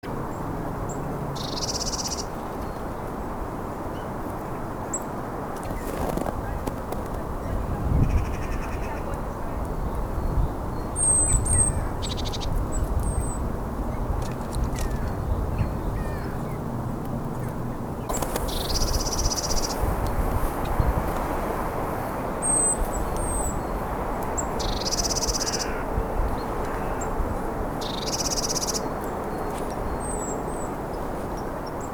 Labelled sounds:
Eurasian Blue Tit (Cyanistes caeruleus)
- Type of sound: alarm call
- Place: Cheboksary, gorod Cheboksary, Chuvashskaya Respublika, Russian Federation
- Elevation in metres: 70
- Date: 2014-02-27 12:00